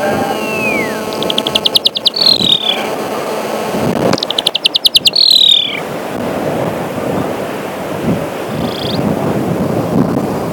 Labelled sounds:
African Rock Pipit (Anthus crenatus)
- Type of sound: song